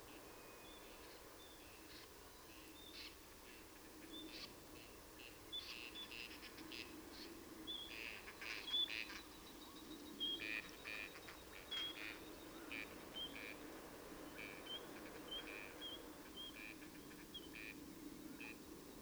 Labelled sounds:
Gadwall (Mareca strepera)
- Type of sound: call, flight call
- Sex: female, male
- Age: adult
- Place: Tacumshin Lake (East End), County Wexford, Ireland
- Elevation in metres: 0
- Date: 2024-04-20 02:00
- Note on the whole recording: Males chasing female